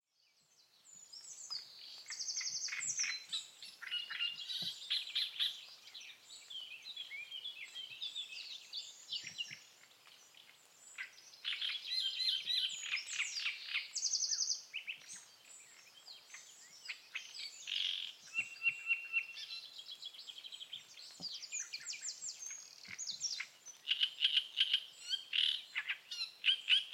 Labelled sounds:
Great Reed Warbler (Acrocephalus arundinaceus)
- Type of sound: song
- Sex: male
- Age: adult
- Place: Seda (near Benavila), Alter do Chão, Portalegre, Portugal
- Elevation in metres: 130
- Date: 2021-06-19 06:00